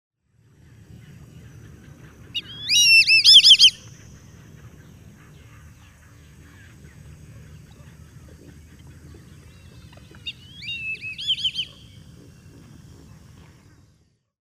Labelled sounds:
Black-bellied Whistling Duck (Dendrocygna autumnalis)
- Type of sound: call
- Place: Orlando Wetlands, Christmas, Orange County, Florida, United States
- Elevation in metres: 0
- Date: 2013-07-18 06:56
- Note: flight over marsh